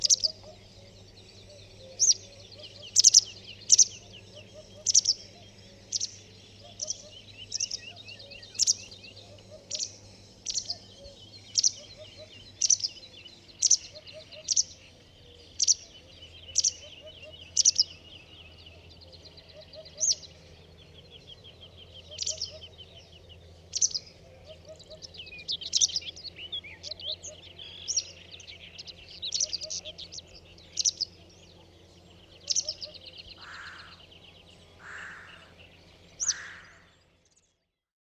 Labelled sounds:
White Wagtail (Motacilla alba)
- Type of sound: call
- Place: Svalovychi, Lyubeshivs'kyi district, Volyn Oblast, Ukraine
- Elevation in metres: 140
- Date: 2023-05-15 08:20